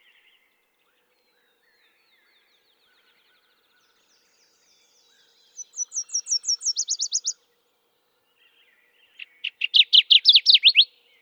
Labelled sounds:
Kirtland's Warbler (Setophaga kirtlandii)
- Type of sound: song